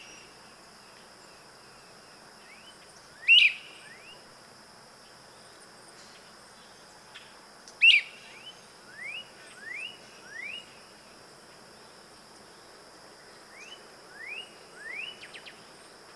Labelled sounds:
Great Crested Flycatcher (Myiarchus crinitus)
- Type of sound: call